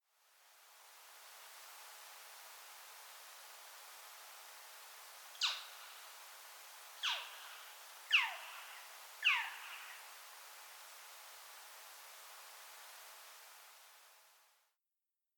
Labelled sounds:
Boreal Owl (Aegolius funereus)
- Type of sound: nocturnal flight call
- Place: Hällögern; Västerbotten, Sweden
- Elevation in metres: 0
- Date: 2020-10-01 21:00